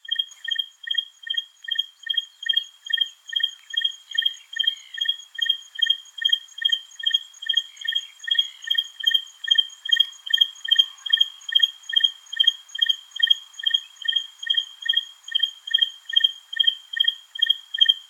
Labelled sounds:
Stierling's Wren-Warbler (Calamonastes stierlingi)
- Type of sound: song
- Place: Maruleng (near Hoedspruit), Mopani, Limpopo, South Africa
- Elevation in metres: 550
- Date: 2022-01-18 06:00
- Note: Heard in broadleaved woodland near Hoedspruit